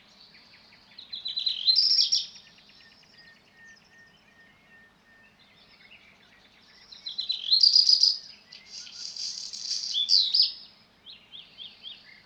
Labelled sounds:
Black Redstart (Phoenicurus ochruros)
- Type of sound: song